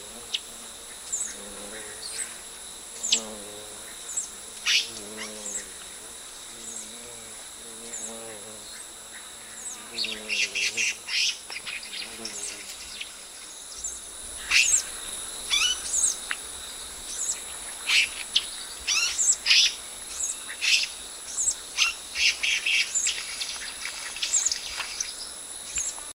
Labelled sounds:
Blue-billed Malimbe (Malimbus nitens)